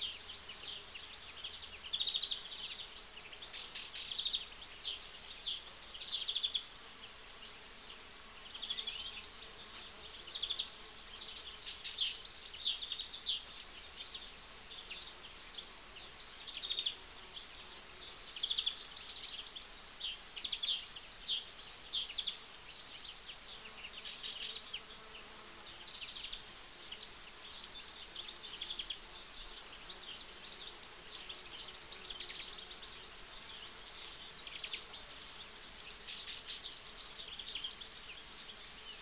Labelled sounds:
European Greenfinch (Chloris chloris)
- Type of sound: call